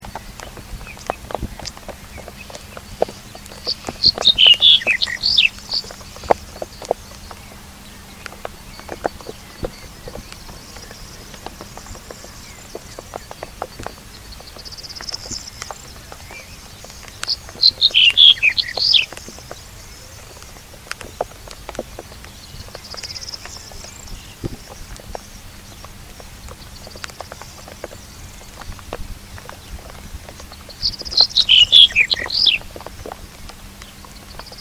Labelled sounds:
Black-headed Bunting (Emberiza melanocephala)
- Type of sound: song
- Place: Zlatinata, Strelcha, Pazardzhik Province, Bulgaria
- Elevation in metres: 480
- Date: 2015-05-11 15:05